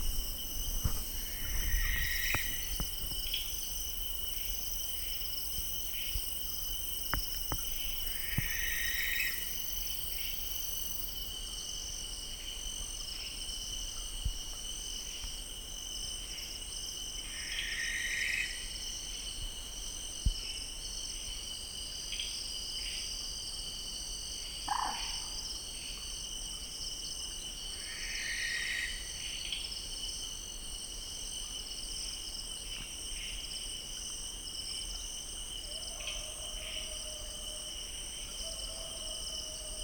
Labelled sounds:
Western Barn Owl (Tyto alba)
- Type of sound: call
- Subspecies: thomensis
- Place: Caué, São Tomé, Sao Tome
- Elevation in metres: 30
- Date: 2014-08-14 18:49
- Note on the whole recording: Considered by some as a seperate species: 'Sao Tomé Barn Owl' - endemic to Sao Tomé. Moorhen can be heard at sec. 24 and sec. 1'39